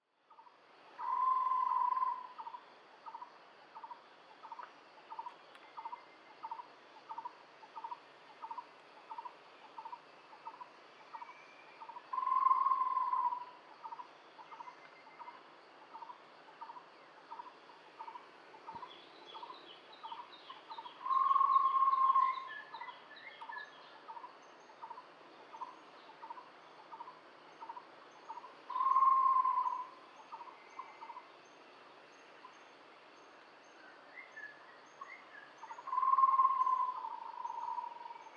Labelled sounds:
Blue-throated Barbet (Psilopogon asiaticus)
- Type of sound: song
- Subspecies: davisoni
- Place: Nahm Dong park, Ban Xiang, Luang Prabang, Laos
- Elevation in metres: 550
- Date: 2021-04-12 07:30